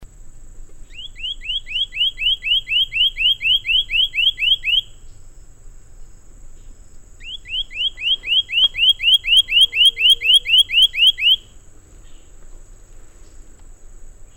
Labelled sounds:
Grey-chested Greenlet (Hylophilus semicinereus)
- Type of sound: song
- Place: 10km southeast of Borba, AM, Brazil
- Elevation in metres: 40
- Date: 2004-08-15 11:08